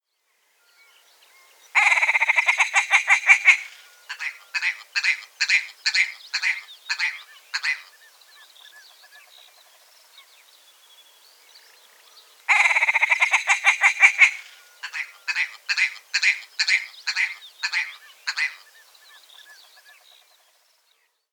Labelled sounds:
Willow Ptarmigan (Lagopus lagopus)
- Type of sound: song
- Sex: male
- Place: Herøy, Nordland, Norway
- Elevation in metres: 0
- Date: 2015-05-20 08:30